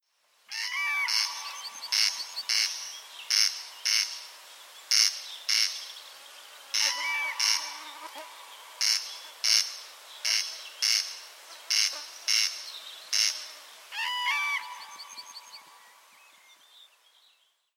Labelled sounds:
Corn Crake (Crex crex)
- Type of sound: song
- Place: Jylhämä, Vaala, Kainuu, Finland
- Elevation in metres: 110
- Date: 2013-06-04 00:30
- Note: MP3-rip from video (Canon SX40 HS)